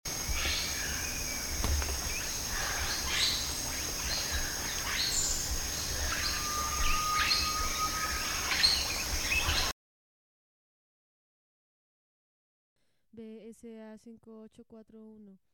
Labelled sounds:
Blue-headed Parrot (Pionus menstruus)
- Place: PNN Chiribiquete, cunaré- Amú, Colombia
- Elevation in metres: 350
- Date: 2001-01-02